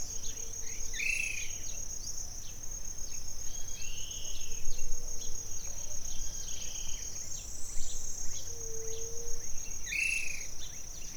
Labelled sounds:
Short-crested Flycatcher (Myiarchus ferox)
- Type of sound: call
- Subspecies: australis
- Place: Canal do Camboatá, Niterói, Rio de Janeiro, Brazil
- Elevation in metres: 10
- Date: 2019-10-07 07:00